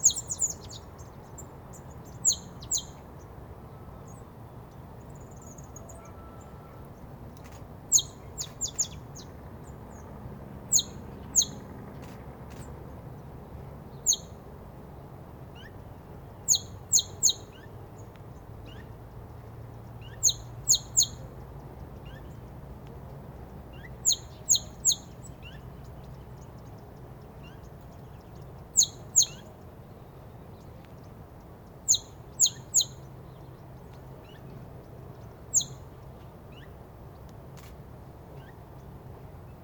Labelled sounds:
Rufous-winged Sparrow (Peucaea carpalis)